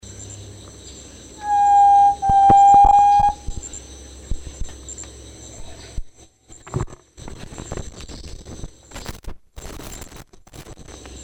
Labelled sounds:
Slaty-breasted Tinamou (Crypturellus boucardi)
- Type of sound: song
- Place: La Selva Biological Station, Sarapiqui, Heredia, Costa Rica
- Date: 2013-03-22 8:24